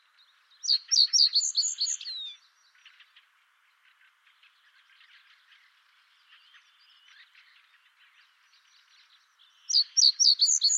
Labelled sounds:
Common Reed Bunting (Emberiza schoeniclus)
- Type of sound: song
- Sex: male
- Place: Tromsø, Troms, Norway
- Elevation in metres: 20
- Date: 2006-05-22 18:00